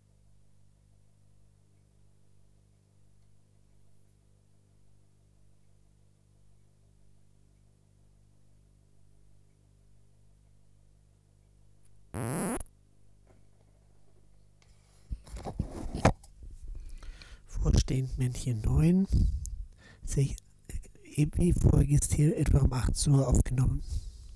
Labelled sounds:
Poecilimon lodosi
- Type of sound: calling song